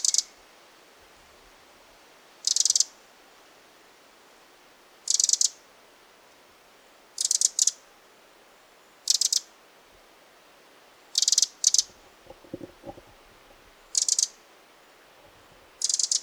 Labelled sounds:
Eurasian Wren (Troglodytes troglodytes)